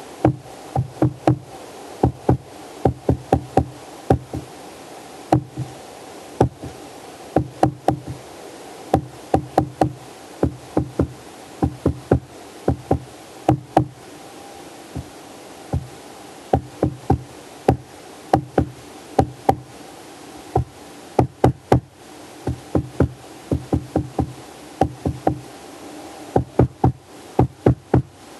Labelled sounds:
Black Woodpecker (Dryocopus martius)
- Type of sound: drumming